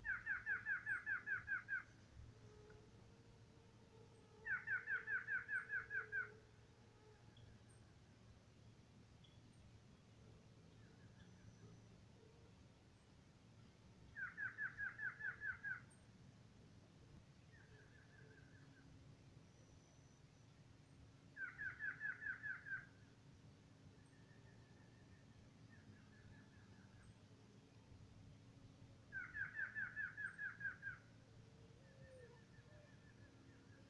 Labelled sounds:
Variable Antshrike (Thamnophilus caerulescens)
- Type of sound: song